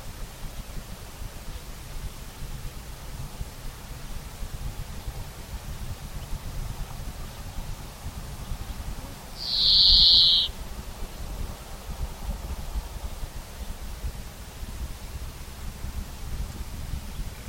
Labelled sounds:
European Greenfinch (Chloris chloris)
- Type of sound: call